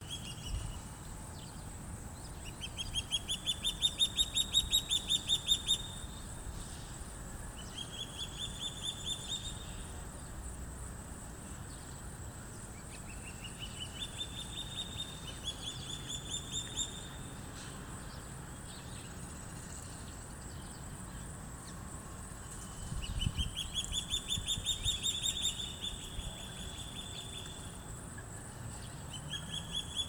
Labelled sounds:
Gabar Goshawk (Micronisus gabar)
- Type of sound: call
- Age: adult
- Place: University Campus, Maiduguri, Borno, Nigeria
- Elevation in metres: 340
- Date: 2021-06-22 17:00